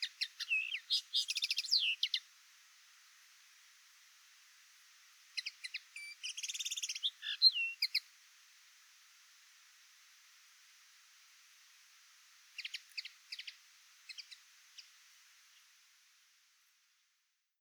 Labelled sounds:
Common Linnet (Linaria cannabina)
- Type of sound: song